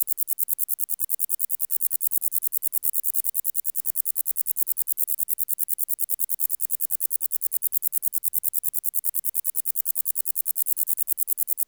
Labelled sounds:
Croatian Meadow Bush-cricket (Bicolorana kraussi)
- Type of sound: calling song